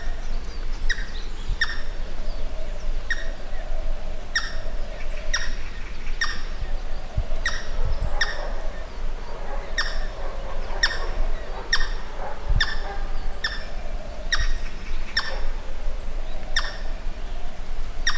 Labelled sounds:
Brown Eared Pheasant (Crossoptilon mantchuricum)
- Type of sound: call